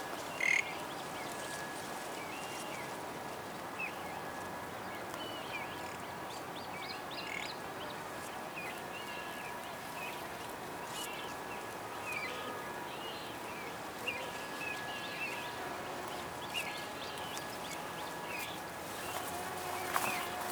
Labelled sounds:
African mole cricket (Gryllotalpa africana)
- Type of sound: calling song